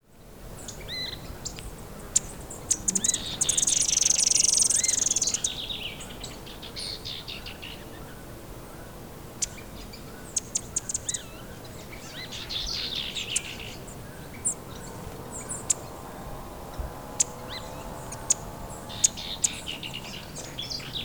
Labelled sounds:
Hooded Tanager (Nemosia pileata)
- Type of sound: call, song
- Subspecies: caerulea
- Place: Serra dos Cocais, Valinhos, São Paulo, Brazil
- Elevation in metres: 800
- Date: 2020-07-19 10:00